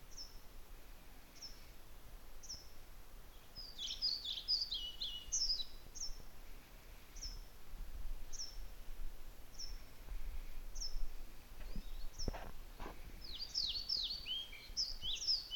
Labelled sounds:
European Pied Flycatcher (Ficedula hypoleuca)
- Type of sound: song